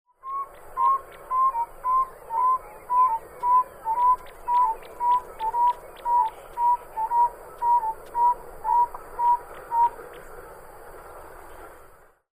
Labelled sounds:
Vieillot's Barbet (Lybius vieilloti)
- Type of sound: song
- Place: Bawku West, Upper East Region, Ghana
- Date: 2022-03-14 09:00